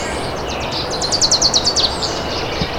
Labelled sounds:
Ovenbird (Seiurus aurocapilla)
- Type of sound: song
- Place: Ohio, Crane Creek SP, United States
- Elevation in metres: 175
- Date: 2007-04-26
- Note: Cut from longer recording; bird was observed giving this very odd song while it foraged on the ground